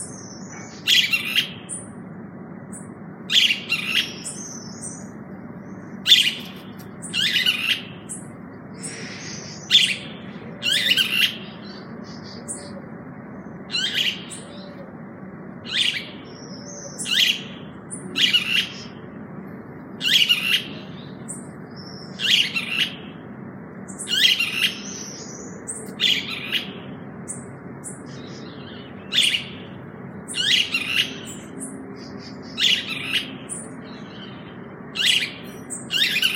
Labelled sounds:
Boat-billed Flycatcher (Megarynchus pitangua)
- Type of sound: call